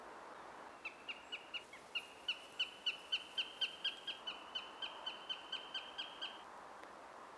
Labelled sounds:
Northern Goshawk (Accipiter gentilis)
- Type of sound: song
- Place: Saint-Léger-en-Yvelines, Yvelines, Île-de-France, France
- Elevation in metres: 130
- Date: 2021-02-13 08:00